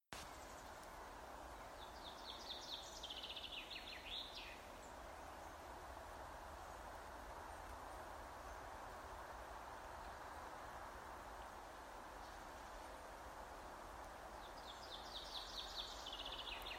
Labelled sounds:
Common Chaffinch (Fringilla coelebs)
- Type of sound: song
- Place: Mittelsachsen (near Freiberg), Chemnitz, Sachsen, Germany
- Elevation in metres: 480
- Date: 2020-03-24 14:30
- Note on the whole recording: At the edge of the municipal woods of Freiberg, Saxony this Chaffinch was heard. It was sitting on an oak tree, presumably at a height of about 10 meters